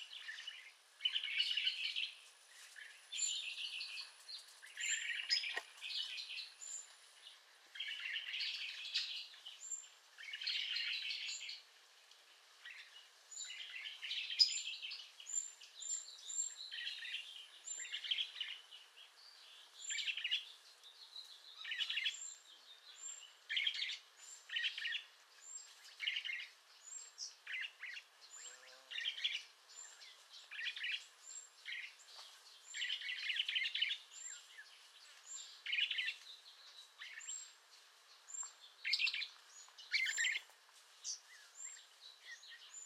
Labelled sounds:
Crissal Thrasher (Toxostoma crissale)
- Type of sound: call